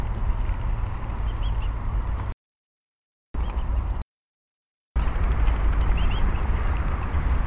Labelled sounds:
Common Pochard (Aythya ferina)
- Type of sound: call
- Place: Radolfzell am Bodensee, Freiburg, Baden-Württemberg, Germany
- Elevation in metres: 400
- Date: 2016-11-05 00:00
- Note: Time of day unknown. This recording has similar calls as eg. XC977656 and XC299728. In my recording the calls are a bit higher, and sound softer (possibly because they're not audible very well) and thus invite other possible confusion species. During recording these calls were heard only very infrequently (which is why I had to cut away the rest of the recording) so the birds were less intensively involved in whatever activity these calls are associated with than in the other mentioned recordings, which might explain their different sound. (sorry for the tight cut, that was nesseccary due to interference)